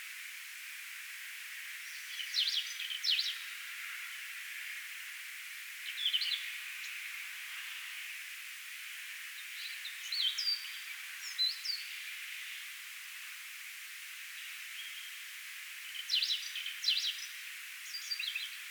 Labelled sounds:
Siberian Rubythroat (Calliope calliope)
- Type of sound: song